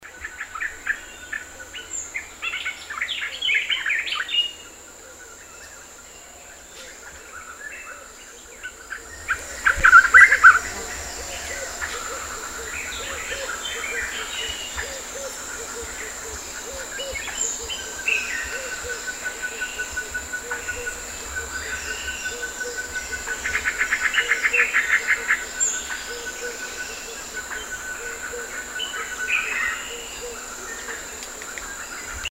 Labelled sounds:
Little Greenbul (Eurillas virens)
- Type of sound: song
- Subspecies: virens
- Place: Lac Ossa Wildlife Reserve, Cameroon
- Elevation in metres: 0
- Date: 2012-03-25
- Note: One of the most common songs heard throughout the lowland and mid montane forest